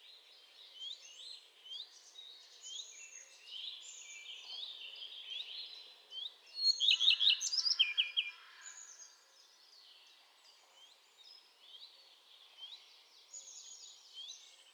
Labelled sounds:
Common Redstart (Phoenicurus phoenicurus)
- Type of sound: song